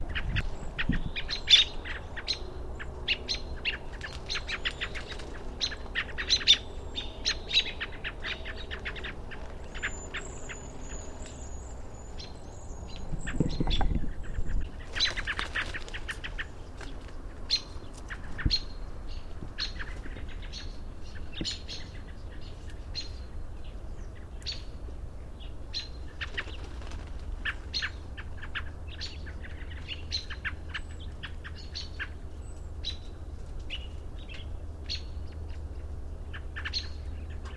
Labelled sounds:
American Robin (Turdus migratorius)
- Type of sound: call
- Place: Mexico, Distrito Federal, LA Cima
- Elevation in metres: 3300
- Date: 2015-12-17 08:30
- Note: a group eating frut